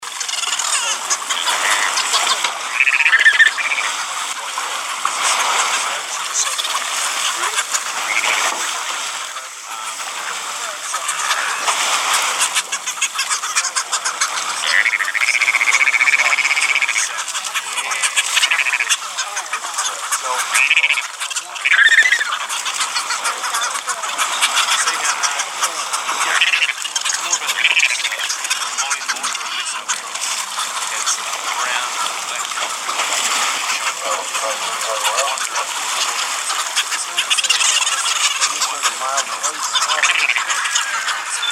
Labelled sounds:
Antipodean Albatross (Diomedea antipodensis)
- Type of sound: call
- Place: South Bay, approx 7 km S, near Kaikoura, South Island, New Zealand
- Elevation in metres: -30
- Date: 2014-11-17 09:30
- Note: Gurgling calls and bill clapping in aggressive interactions from a bird (showing extensive white patches on upperwing and pink wash on sides of neck) with other tubenoses feeding at chum block behind boat about 3km offshore. Lifted from video